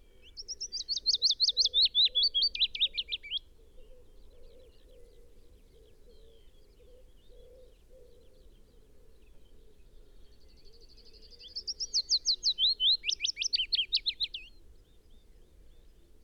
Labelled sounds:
Willow Warbler (Phylloscopus trochilus)
- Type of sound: song